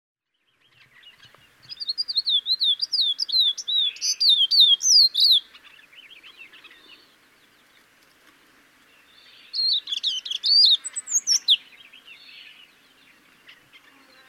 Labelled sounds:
Southern Grosbeak-Canary (Crithagra buchanani)
- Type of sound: song
- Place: Near Lembeni, Kilimanjaro, Tanzania
- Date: 2019-10-31 09:30
- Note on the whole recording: Song with mimicry of White-eye